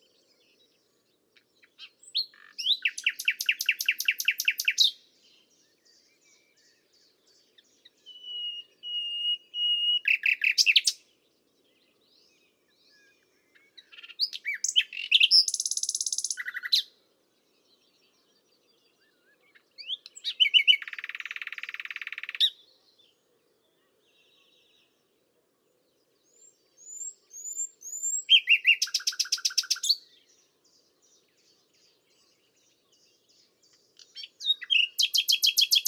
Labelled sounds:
Common Nightingale (Luscinia megarhynchos)
- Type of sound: song